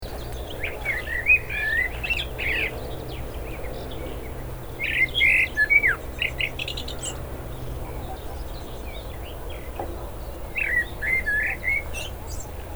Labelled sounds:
Common Blackbird (Turdus merula)
- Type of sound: song
- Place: Vogelplas Starrevaart, Leidschendam, ZH, Netherlands
- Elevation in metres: 0
- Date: 2010-06-05 16:45
- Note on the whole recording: singing at the edge of the lake